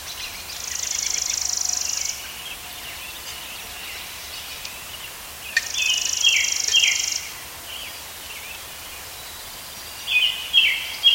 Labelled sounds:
Chipping Sparrow (Spizella passerina)
- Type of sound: call, song
- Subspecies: passerina
- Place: Croton Point Park, Croton-on-Hudson, Westchester County, New York, United States
- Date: 2014-05-03 05:30